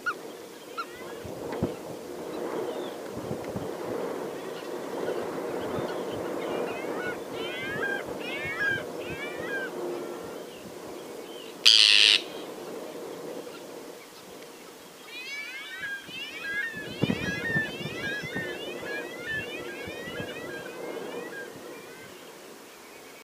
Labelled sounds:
Parasitic Jaeger (Stercorarius parasiticus)
- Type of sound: song